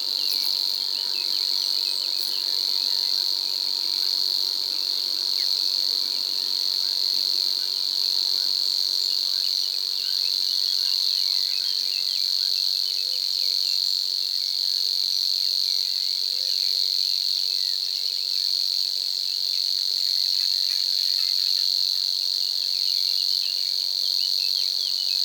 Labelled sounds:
Savi's Warbler (Locustella luscinioides)